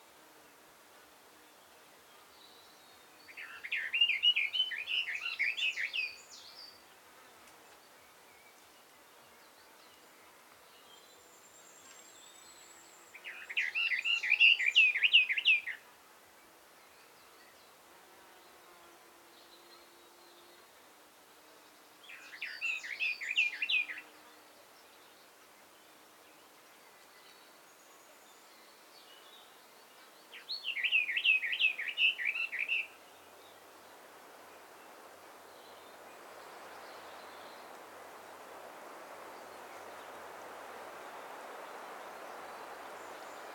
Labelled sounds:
Western Orphean Warbler (Curruca hortensis)
- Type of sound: song